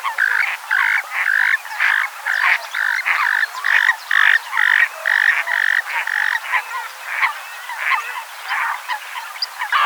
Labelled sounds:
Western Swamphen (Porphyrio porphyrio)
- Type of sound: call
- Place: Vauvert, Gard, Occitanie, France
- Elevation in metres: 0
- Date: 2017-02-24 17:00